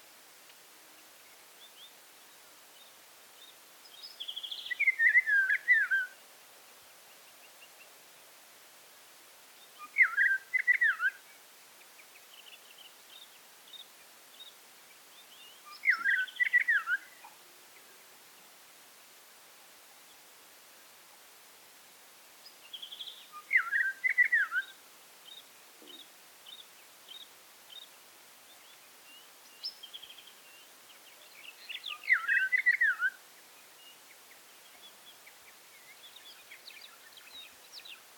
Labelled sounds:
Herero Chat (Namibornis herero)
- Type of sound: song